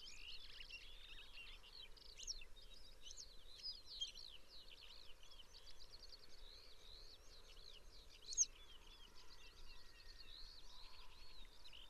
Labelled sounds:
Western Yellow Wagtail (Motacilla flava)